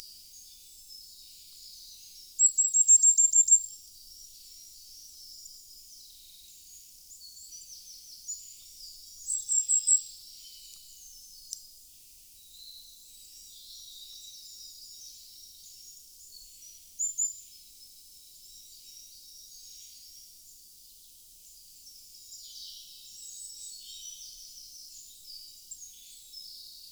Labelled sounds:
Common Firecrest (Regulus ignicapilla)
- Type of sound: call
- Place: East Hertfordshire District, Hertfordshire, England, United Kingdom
- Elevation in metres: 90
- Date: 2024-03-21 09:33